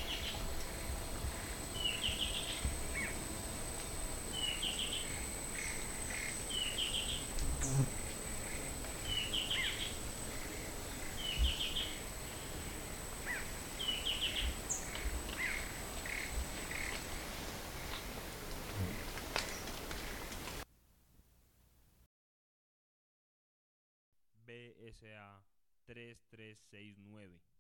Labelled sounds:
Guianan Warbling Antbird (Hypocnemis cantator)